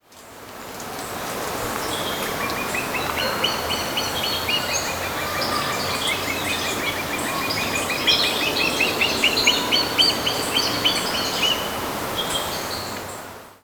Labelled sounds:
Common Black Hawk (Buteogallus anthracinus)
- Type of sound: flight call
- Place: Santuario Bosque de Niebla, Mexico
- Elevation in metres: 1400
- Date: 2017-03-21 10:40